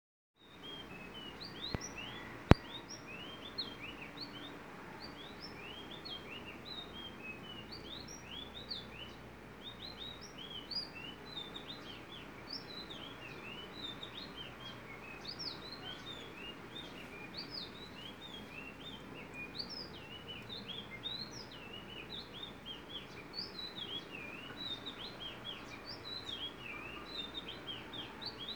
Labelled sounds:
Philippine Magpie-Robin (Copsychus mindanensis)
- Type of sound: song
- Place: Cabuyao Laguna, Philippines
- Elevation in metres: 0
- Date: 2020-05-25 14:00
- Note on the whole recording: I heard a wonderful sound that is extraordinarily inspiring just outside our home